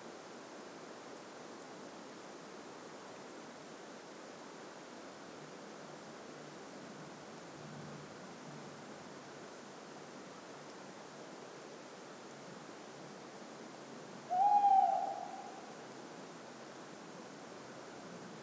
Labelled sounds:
Tawny Owl (Strix aluco)
- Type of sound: song